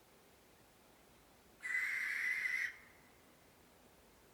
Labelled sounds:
Western Barn Owl (Tyto alba)
- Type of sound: flight call
- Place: Purmerend, Purmerend, Noord-Holland, Netherlands
- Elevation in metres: 0
- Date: 2020-08-19 01:00